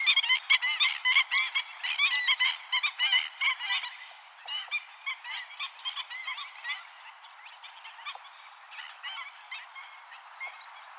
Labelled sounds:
Black-winged Stilt (Himantopus himantopus)
- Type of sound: flight call
- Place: Rabil, Boa Vista, Cape Verde
- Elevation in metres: 10
- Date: 2024-01-25 09:52